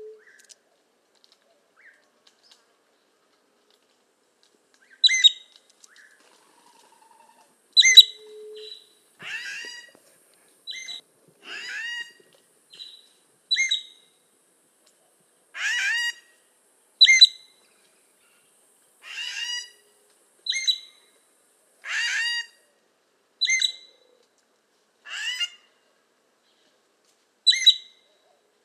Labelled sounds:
Mexican Cacique (Cassiculus melanicterus)
- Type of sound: call